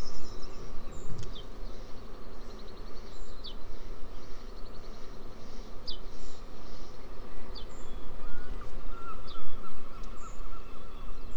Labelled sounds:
Eurasian Tree Sparrow (Passer montanus)
- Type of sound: call
- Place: Tory Island, County Donegal, County Donegal, Ireland
- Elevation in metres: 10
- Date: 2023-06-18 07:00